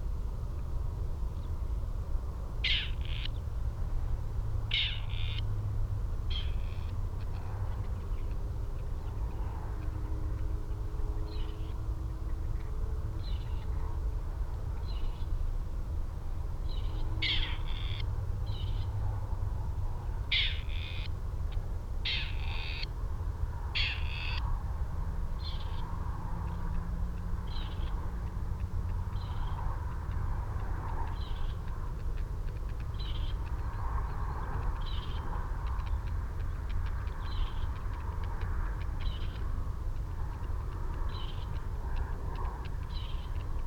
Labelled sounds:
Grey Partridge (Perdix perdix)
- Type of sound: call